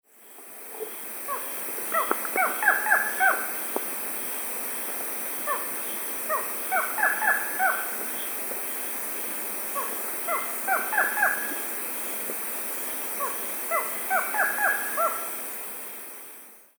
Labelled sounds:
Lined Forest Falcon (Micrastur gilvicollis)
- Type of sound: song
- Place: Manaus, Amazonas, Brazil
- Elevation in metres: 90
- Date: 2021-03-21 10:58